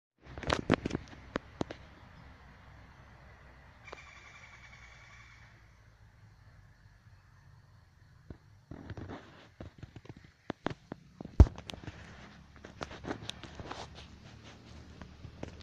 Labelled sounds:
White-bellied Woodpecker (Dryocopus javensis)
- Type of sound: call
- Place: Periyar Tiger Reserve trail, Idukki County, Kerala, India
- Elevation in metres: 900
- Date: 2017-08-15 07:30